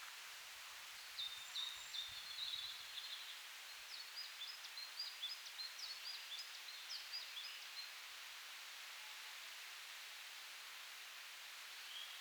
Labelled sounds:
Common Chiffchaff (Phylloscopus collybita)
- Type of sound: song